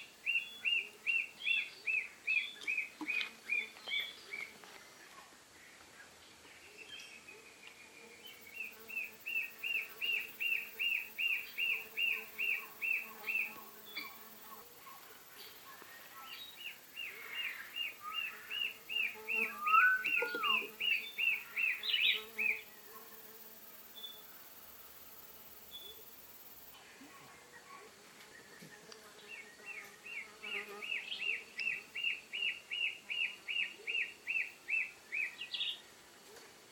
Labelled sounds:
Rufous-capped Nunlet (Nonnula ruficapilla)
- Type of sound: song